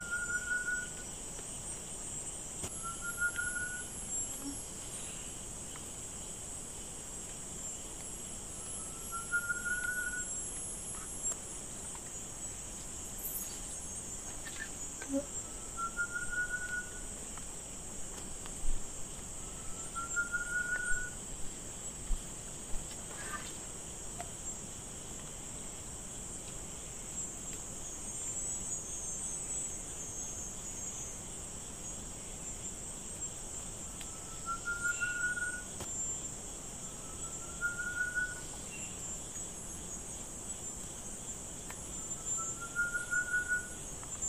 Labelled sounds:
Thicket Antpitta (Hylopezus dives)
- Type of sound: song
- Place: Condoto, Chocó, Colombia
- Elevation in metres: 1100
- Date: 2015-07-20 11:30